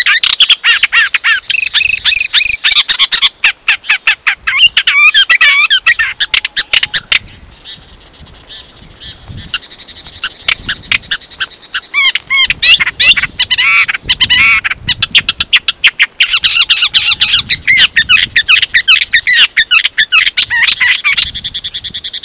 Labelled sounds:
Thick-billed Warbler (Arundinax aedon)
- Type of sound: song